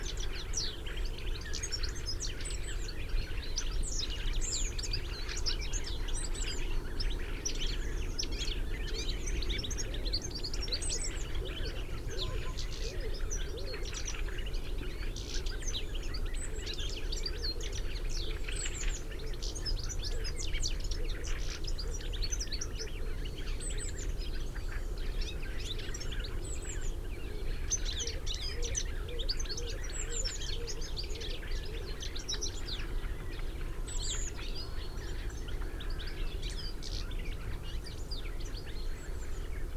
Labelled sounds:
European Goldfinch (Carduelis carduelis)
- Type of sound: song
- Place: Ryedale District (near West Lutton), North Yorkshire, England, United Kingdom
- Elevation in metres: 100
- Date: 2012-01-08 08:30
- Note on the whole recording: Goldfinch song ... not filtered ... parabolic ... fieldfare and redwing calls in background